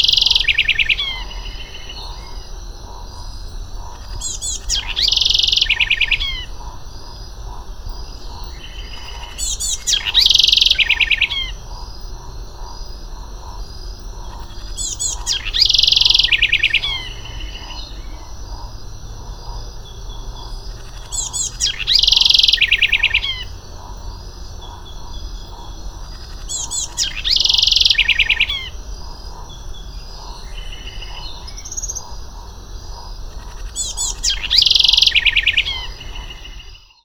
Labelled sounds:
House Wren (Troglodytes aedon)
- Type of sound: song